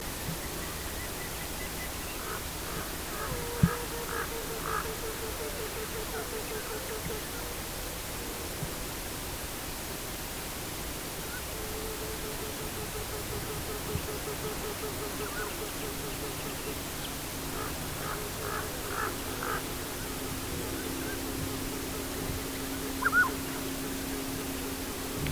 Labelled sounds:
Mountain Quail (Oreortyx pictus)
- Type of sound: call
- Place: Mile 0.75, Upper Big Tujunga Canyon Road, San Gabriel Mountains, Los Angeles County, California, United States
- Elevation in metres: 1100
- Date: 2014-04-13 07:31
- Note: Recorded in an area of chaparral that burned in September 2009. Some of the area is still open. This area has a lot of chamise. Equipment: Olympus LS-10S, Sennheiser ME62, and a Telinga 22 inch dish. Amplified by 10 dB and cropped